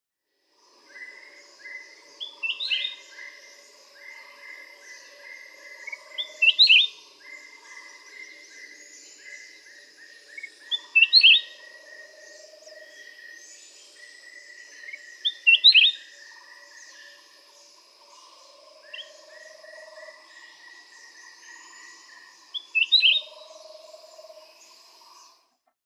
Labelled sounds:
Black-crested Bulbul (Rubigula flaviventris)
- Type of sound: song
- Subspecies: caecilii
- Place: Fraser's Hill, Pahang, Malaysia
- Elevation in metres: 1200
- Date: 2019-09-12 08:00